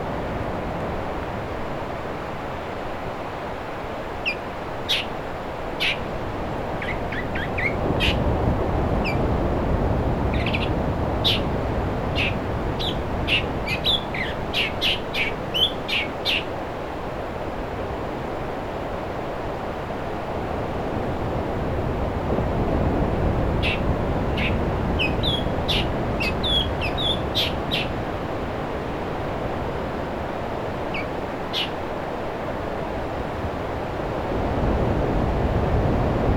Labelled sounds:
Cook Reed Warbler (Acrocephalus kerearako)
- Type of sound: song